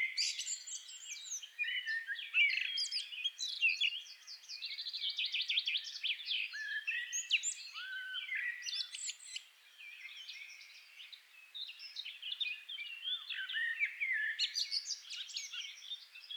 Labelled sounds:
Common Blackbird (Turdus merula)
- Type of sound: song